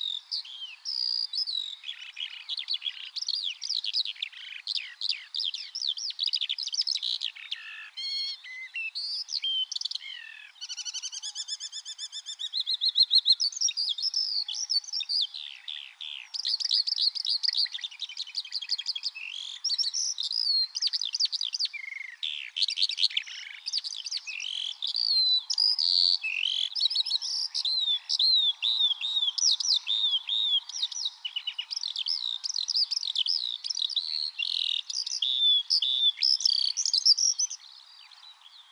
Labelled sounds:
Eurasian Skylark (Alauda arvensis)
- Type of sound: song